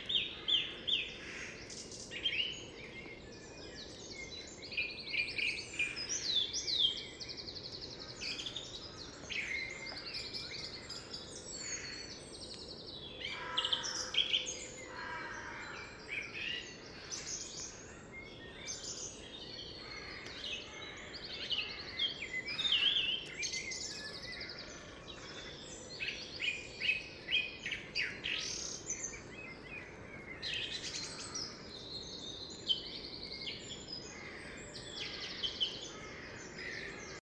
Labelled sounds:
Song Thrush (Turdus philomelos)
- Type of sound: song